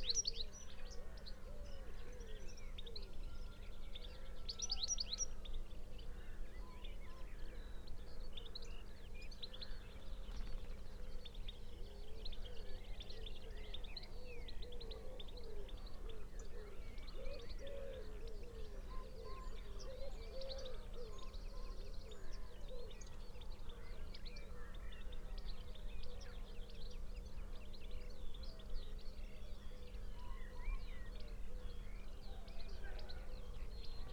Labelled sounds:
European Goldfinch (Carduelis carduelis)
- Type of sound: song